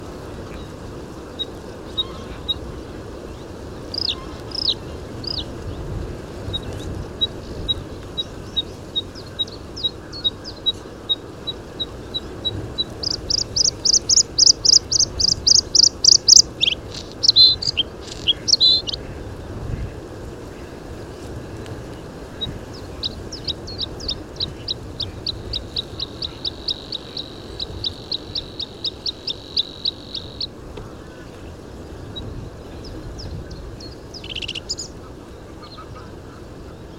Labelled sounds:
Bluethroat (Luscinia svecica)
- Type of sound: song
- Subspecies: cyanecula
- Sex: male
- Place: Lexmond, Vijfheerenlanden, Utrecht, Netherlands
- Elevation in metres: 0
- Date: 2022-04-16 7:00